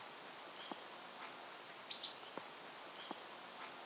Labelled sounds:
Tawny-capped Euphonia (Euphonia anneae)
- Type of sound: call
- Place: Altos del Torreón, Altos de Cerro Azul, Panama
- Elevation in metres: 500
- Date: 2012-08-30 08:30